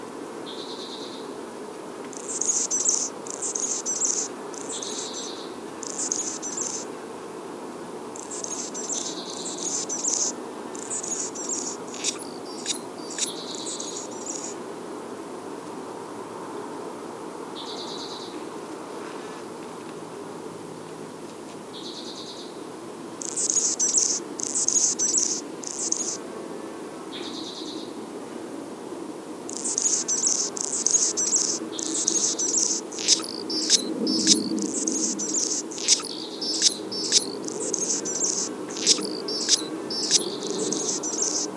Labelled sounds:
Anna's Hummingbird (Calypte anna)
- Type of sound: song
- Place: Olympia, Thurston County, Washington, United States
- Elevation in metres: 60
- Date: 2019-04-30 19:45
- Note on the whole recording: Singing from conspicuous perch atop a 15' ornamental maple in residential setting. Greenbelt/ravine just to the w with Douglas fir, Bigleaf Maple dominant. Consistent in this location all spring, switching between two main perches, the other atop a 25' tall birch sp. Normalized to -3 dB